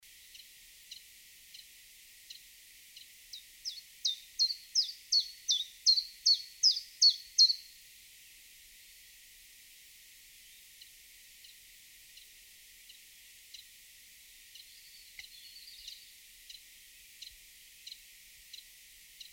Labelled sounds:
Common Chiffchaff (Phylloscopus collybita)
- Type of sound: call, song
- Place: Haunstetter Wald, Schwaben, Bayern, Germany
- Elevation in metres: 500
- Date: 2017-06-26 21:00